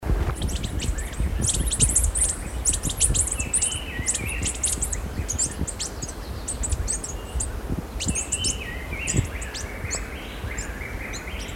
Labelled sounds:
Lacrimose Mountain Tanager (Anisognathus lacrymosus)
- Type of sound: song
- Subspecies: palpebrosus
- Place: Morona-Santiago: PN Sangay, Ecuador
- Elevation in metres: 2635
- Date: 2006-09-09 09:00